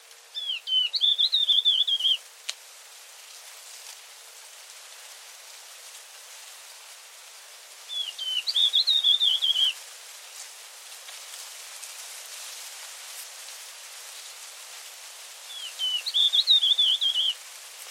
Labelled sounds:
Jerdon's Babbler (Chrysomma altirostre)
- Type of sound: song
- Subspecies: scindicum
- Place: Kot Qaim Khan, Ferozepur, Punjab, India
- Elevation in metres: 200
- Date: 2018-12-29 09:00